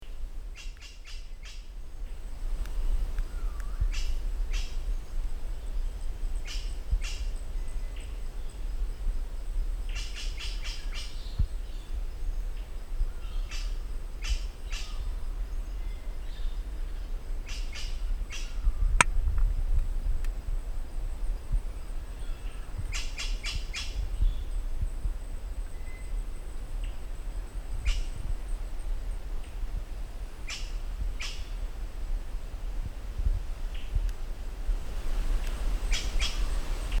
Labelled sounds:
White-streaked Honeyeater (Trichodere cockerelli)
- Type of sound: call
- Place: Iron Range National Park, QLD, Australia
- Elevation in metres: 100